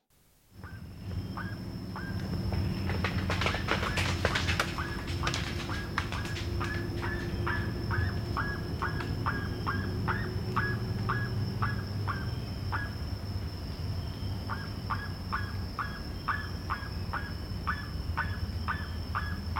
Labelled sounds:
Cauca Guan (Penelope perspicax)
- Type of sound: Mecánico/call
- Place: Reserva privada Yotoco, Yotoco, Valle del Cauca, Colombia
- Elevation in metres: 1600
- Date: 2003-05-26